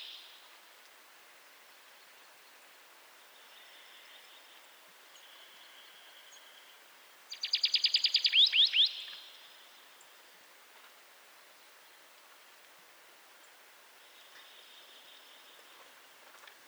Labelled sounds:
Canyon Towhee (Melozone fusca)
- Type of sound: song